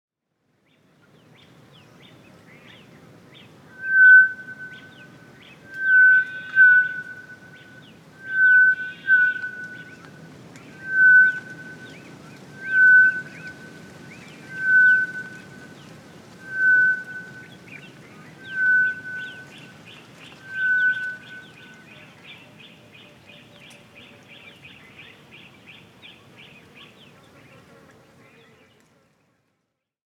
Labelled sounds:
Tropical Boubou (Laniarius major)
- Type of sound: song
- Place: Kafue National Park, Zambia
- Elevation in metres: 1100
- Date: 2023-08-24 07:30